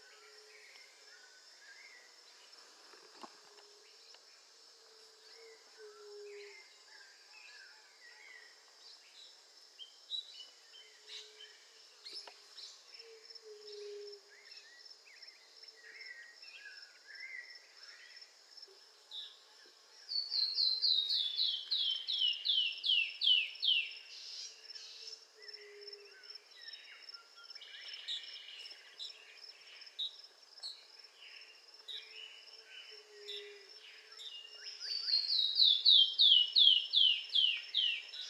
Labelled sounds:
Canyon Wren (Catherpes mexicanus)